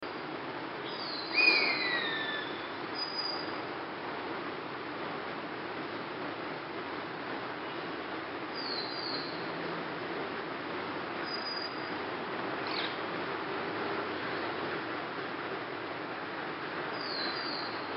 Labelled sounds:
Grey Hawk (Buteo plagiatus)
- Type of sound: song
- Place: UES Campus central, San Salvador, San Salvador, El Salvador
- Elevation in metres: 700
- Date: 2014-09-21 07:30